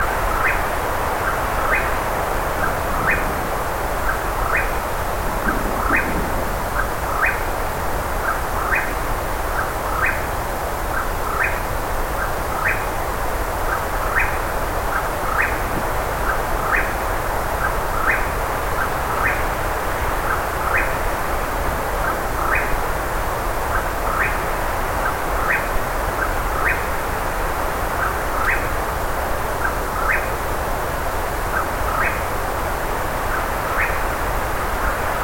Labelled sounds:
Mexican Whip-poor-will (Antrostomus arizonae)
- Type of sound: song
- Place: Green Canyon, San Bernardino National Forest (near Big Bear), San Bernardino County, California, United States
- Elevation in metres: 2300
- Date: 2013-05-21 21:24
- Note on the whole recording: Recorded at a range of 30-40 meters in windy conditions using an Olympus LS-10S recorder and a Sennheiser MKE-400 microphone. Habitat: montane forest on a north-facing slope adjacent to a small brook. Edits to the file: trimmed and normalized by -3 dB